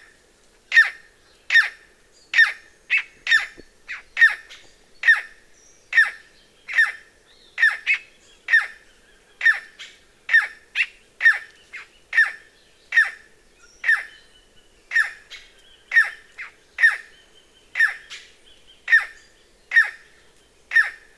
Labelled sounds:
Scarlet-throated Tanager (Compsothraupis loricata)